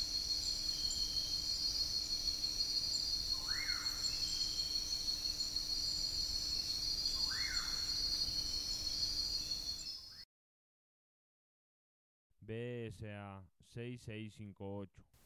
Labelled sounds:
Pauraque (Nyctidromus albicollis)